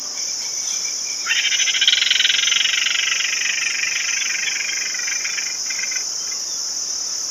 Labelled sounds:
Grey-breasted Crake (Laterallus exilis)
- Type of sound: song
- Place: Campestre de Goiás, Campestre de Goiás, Goiás, Brazil
- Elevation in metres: 650
- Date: 2019-12-31 6:44